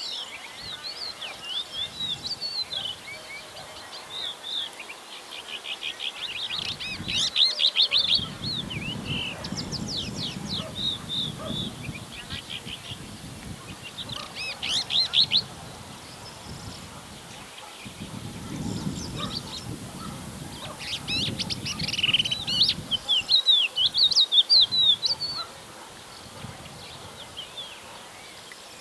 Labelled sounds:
Thekla's Lark (Galerida theklae)
- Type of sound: song